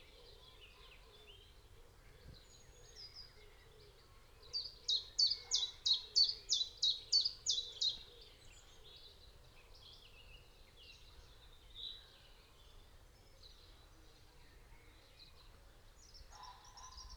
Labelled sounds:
Common Chiffchaff (Phylloscopus collybita)
- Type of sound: song